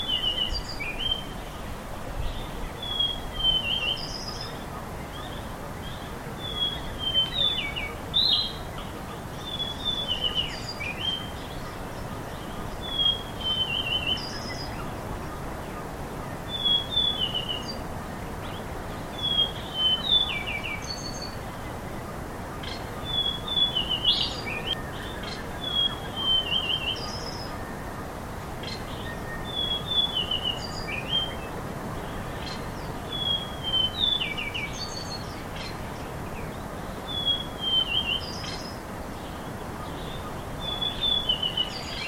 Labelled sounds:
Brown Scrub Robin (Cercotrichas signata)
- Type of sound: song
- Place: Ndlambe Local Municipality (near Kenton-on-Sea), Western District, Eastern Cape, South Africa
- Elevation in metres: 20
- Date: 2021-02-12 08:00